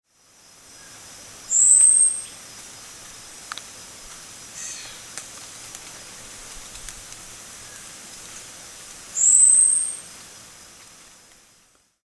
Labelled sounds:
Rufous-brown Solitaire (Cichlopsis leucogenys)
- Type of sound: chamado
- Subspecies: leucogenys
- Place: RPPN Serra Bonita, Brazil
- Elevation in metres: 900
- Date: 2018-03-01 09:35